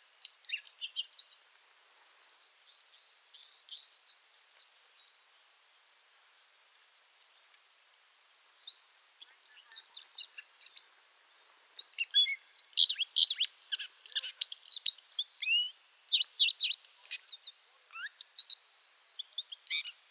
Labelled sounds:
Lawrence's Goldfinch (Spinus lawrencei)